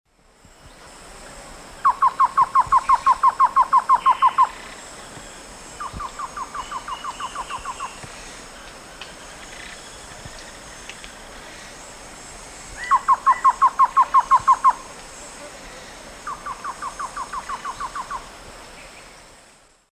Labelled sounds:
Cocha Antshrike (Thamnophilus praecox)
- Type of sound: duet
- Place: Sucumbíos: 'Sacha Pacha Lodge', Ecuador
- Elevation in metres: 200